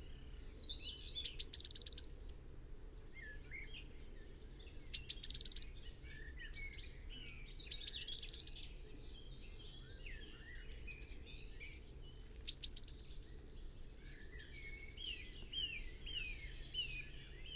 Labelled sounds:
Great Tit (Parus major)
- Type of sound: call